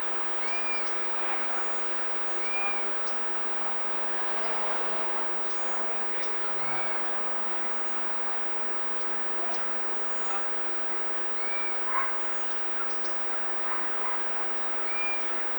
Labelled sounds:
Dusky-capped Flycatcher (Myiarchus tuberculifer)
- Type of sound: call
- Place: Bell Gardens Park, Los Angeles, California, United States
- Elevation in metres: 40
- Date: 2013-02-09 12:59